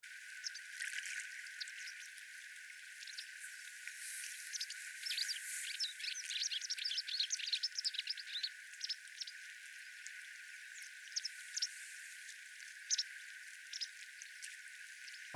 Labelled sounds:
White Wagtail (Motacilla alba)
- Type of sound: call, song
- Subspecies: dukhunensis
- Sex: male
- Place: Kazaly District, Kyzylorda Province, Kazakhstan
- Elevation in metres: 90
- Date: 2014-04-30 09:00